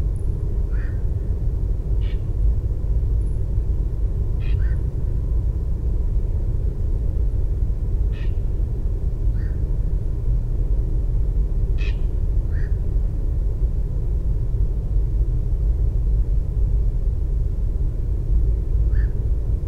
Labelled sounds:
Purple Heron (Ardea purpurea)
- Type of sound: nocturnal flight call